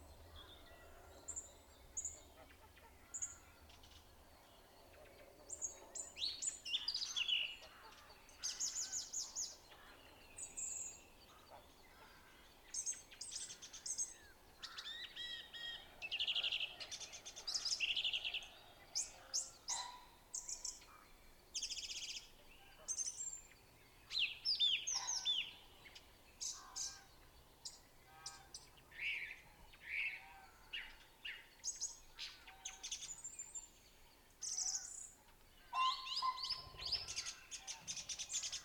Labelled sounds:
Song Thrush (Turdus philomelos)